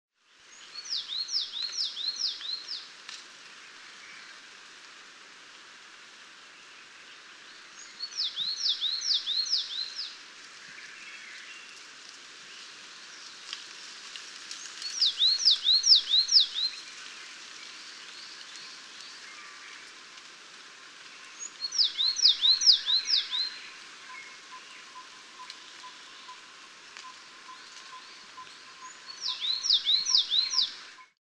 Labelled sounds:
Cabanis's Bunting (Emberiza cabanisi)
- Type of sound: song
- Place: Escarpment road, Northern Province, Zambia
- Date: 2016-09-15 08:00